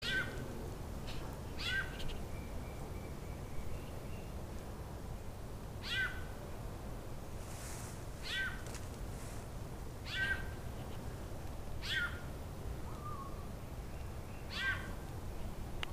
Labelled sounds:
White-necked Thrush (Turdus albicollis)
- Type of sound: call
- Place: Criciúma, Brazil
- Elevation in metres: 50
- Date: 2011-09-06 15:55